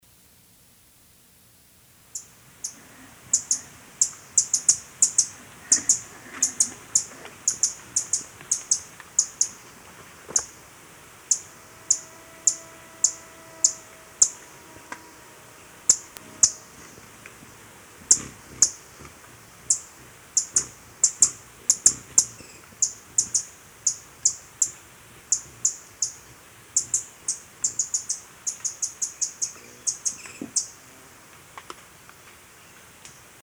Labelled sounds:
Brown Inca (Coeligena wilsoni)
- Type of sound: call
- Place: Pichincha: Maquipucuna, Ecuador
- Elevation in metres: 1850
- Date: 1994-02-12 6:00